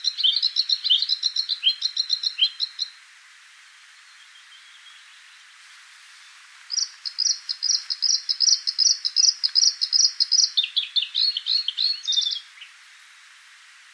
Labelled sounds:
Bluethroat (Luscinia svecica)
- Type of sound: song